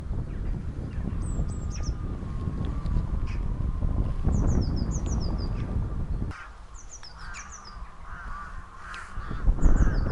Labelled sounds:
Western Jackdaw (Coloeus monedula)
- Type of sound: flight call
- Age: adult
- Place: Gmina Kęty (near Kęty), Powiat oświęcimski, Małopolskie, Poland
- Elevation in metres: 280
- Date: 2022-02-03 12:45
- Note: big flock of corvids, with Corvus frugilegus